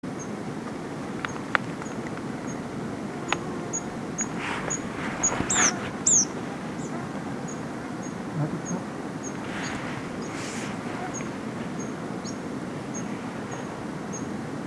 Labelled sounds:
Olive-backed Pipit (Anthus hodgsoni)
- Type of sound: alarm call, flight call
- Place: Momskiy Natsional'nyy Ulus, Sakha Republic, Russian Federation
- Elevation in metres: 1000
- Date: 2021-07-05 10:30